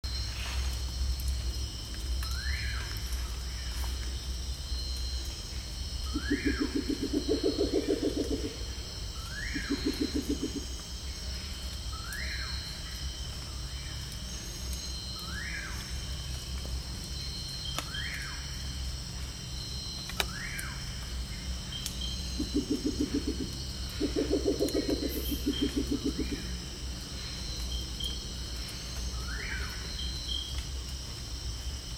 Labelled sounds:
Spectacled Owl (Pulsatrix perspicillata)
- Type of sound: song
- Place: Centro de Investigación y Conservación de Río Los Amigos (CICRA), Peru
- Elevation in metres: 260
- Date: 2018-07-24 05:00